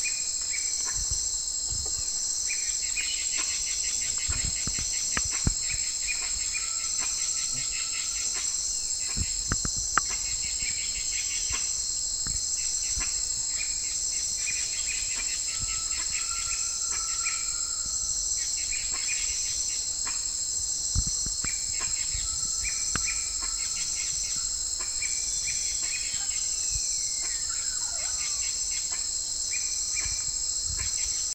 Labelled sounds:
Razor-billed Curassow (Mitu tuberosum)
- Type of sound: alarm call